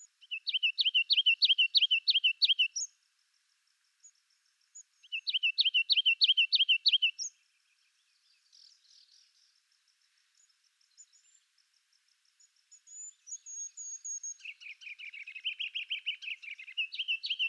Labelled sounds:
Ruby-crowned Kinglet (Corthylio calendula)
- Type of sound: song